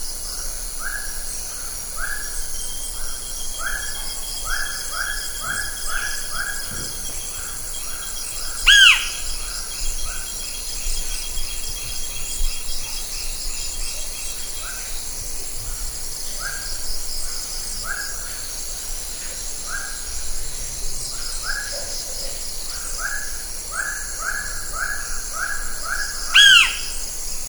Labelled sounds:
Blue-winged Pitta (Pitta moluccensis)
- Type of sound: call